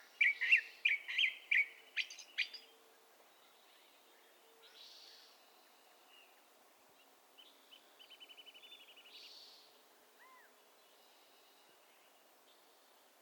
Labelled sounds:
California Thrasher (Toxostoma redivivum)
- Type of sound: song